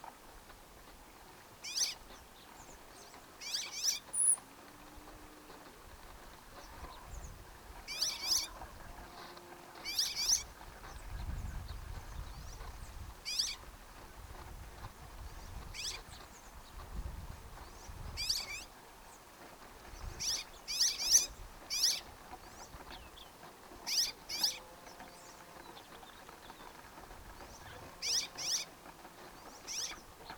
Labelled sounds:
Rock Sparrow (Petronia petronia)